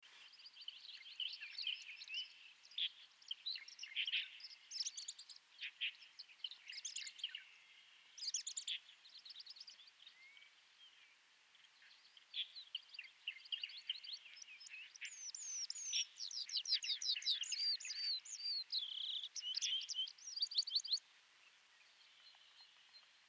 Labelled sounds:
Red-throated Pipit (Anthus cervinus)
- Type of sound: song
- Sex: male
- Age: adult
- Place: Cape Nanhui, China
- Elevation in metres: 0
- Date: 2021-04-18 06:39